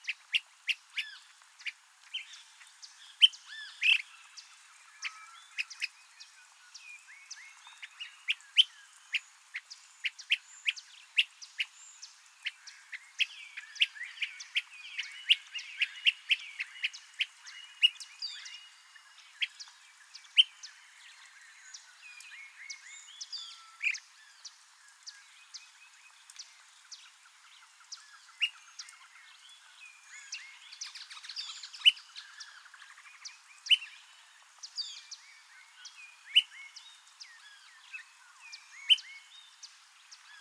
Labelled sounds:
Brown-crested Flycatcher (Myiarchus tyrannulus)
- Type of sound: call
- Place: La Ensenada Lodge, Puntarenas, Costa Rica
- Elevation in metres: 20
- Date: 2022-04-23 06:30